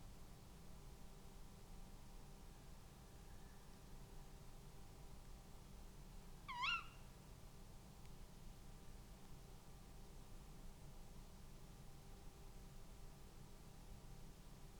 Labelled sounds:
Tawny Owl (Strix aluco)